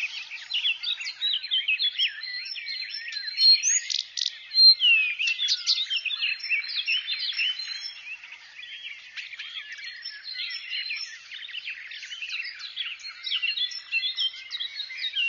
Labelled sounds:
Blyth's Reed Warbler (Acrocephalus dumetorum)